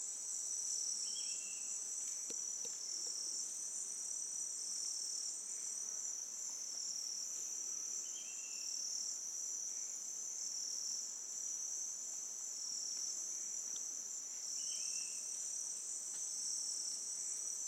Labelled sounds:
Tiny Tyrant-Manakin (Tyranneutes virescens)
- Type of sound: call
- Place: Cabo Frio, Amazonas, Brazil
- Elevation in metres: 140
- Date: 2018-06-29 11:00